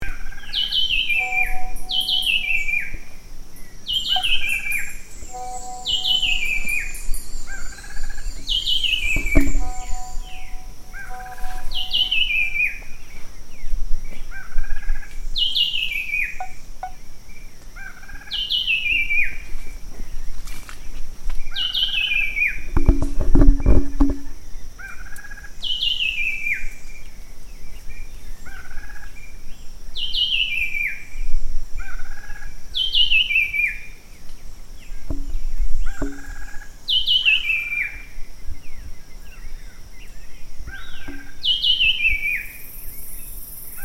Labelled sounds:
White-breasted Wood Wren (Henicorhina leucosticta)
- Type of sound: song
- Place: Sabanalarga, Antioquia, Colombia
- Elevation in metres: 1000
- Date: 2017-06-14 17:30
- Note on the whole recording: One male was heard doing a long song from the ground in forest interior using repetitive motifs. Probably this male was part of the the family recorded in this forest fragment. Recording distance was 15 meters